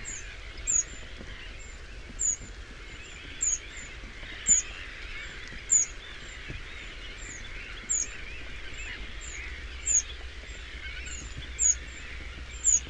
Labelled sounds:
Eurasian Wren (Troglodytes troglodytes)